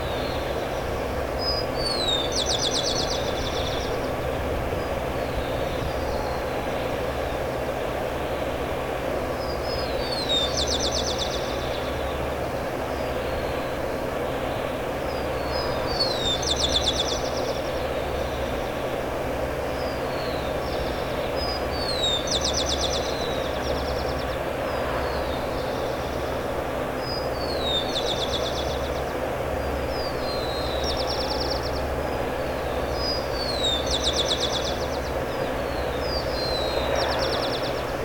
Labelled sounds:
Rufous-collared Sparrow (Zonotrichia capensis)
- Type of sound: song